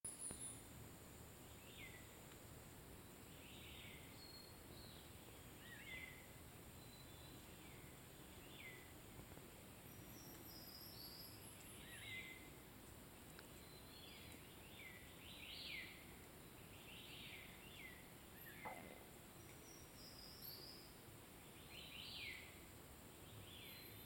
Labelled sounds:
Rusty Laughingthrush (Pterorhinus poecilorhynchus)
- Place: Taiwan, Nantou County, Taiwan Province
- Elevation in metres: 2100
- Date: 2021-05-10 17:30
- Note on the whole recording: 6秒處開始出現雙音節的哨聲,每隔6秒會鳴唱一次